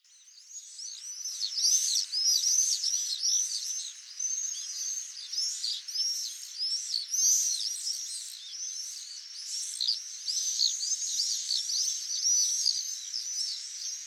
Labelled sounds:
Common Swift (Apus apus)
- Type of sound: call
- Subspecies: pekinensis
- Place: Zhong Wei Shi, Ning Xia Hui Zu Zi Zhi Qu, China
- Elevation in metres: 1200
- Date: 2007-07-03 06:00
- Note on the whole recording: 200-300 birds vocalising over town centre. 12dB HP 2kHz